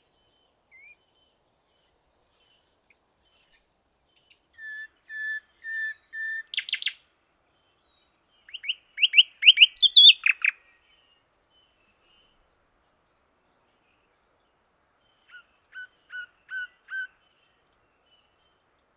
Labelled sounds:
Common Nightingale (Luscinia megarhynchos)
- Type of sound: song